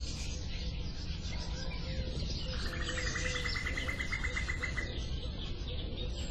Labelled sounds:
Common Cuckoo (Cuculus canorus)
- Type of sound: song
- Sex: female
- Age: adult
- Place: Chotěšov, Plzeň-South District, Plzeň Region, Czech Republic
- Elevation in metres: 320
- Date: 2023-05-08 05:30